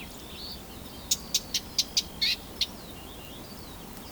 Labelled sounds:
Common Whitethroat (Curruca communis)
- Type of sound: alarm call, call
- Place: Davron, Yvelines, Île-de-France, France
- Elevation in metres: 110
- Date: 2020-04-09 07:00